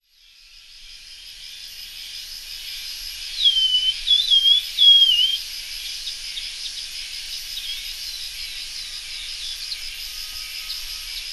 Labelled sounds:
Grey-headed Babbler (Stachyris poliocephala)
- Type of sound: song
- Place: Ulu Segama, Sabah, Borneo, Malaysia
- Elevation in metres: 300